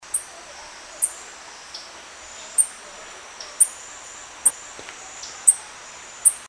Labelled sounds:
Bananaquit (Coereba flaveola)
- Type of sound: call
- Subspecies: mexicana
- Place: Bosque del Rio Tigre Lodge, Osa Peninsula, Costa Rica
- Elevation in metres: 100
- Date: 2012-07-02